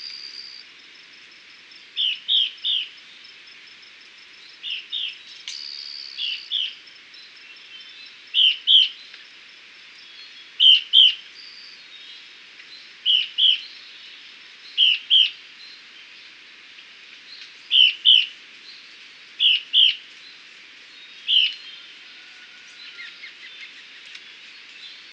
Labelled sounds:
Parker's Antbird (Cercomacroides parkeri)
- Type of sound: alarm call